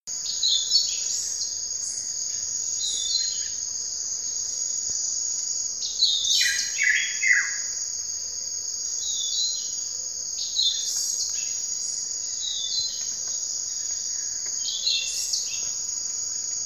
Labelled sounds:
Rosy Thrush-tanager (Rhodinocichla rosea)
- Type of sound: song
- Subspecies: eximia
- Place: cordoncillo de volcan de Puntarenas, Costa Rica
- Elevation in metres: 750
- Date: 2016-09-18 06:00